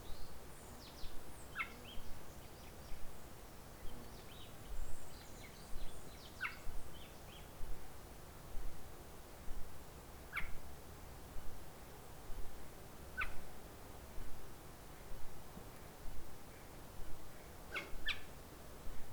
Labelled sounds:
Great Thrush (Turdus fuscater)
- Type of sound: call
- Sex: male
- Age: adult
- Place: Reserva Guaquira, Vereda Pueblo Nuevo, Ubaque, Cundinamarca, Colombia
- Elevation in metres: 2800
- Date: 2020-01-06 07:30
- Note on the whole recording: Same male as on previous recordings